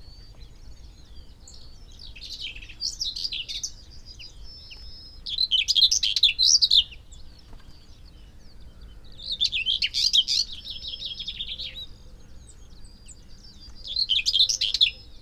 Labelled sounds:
Common Whitethroat (Curruca communis)
- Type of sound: song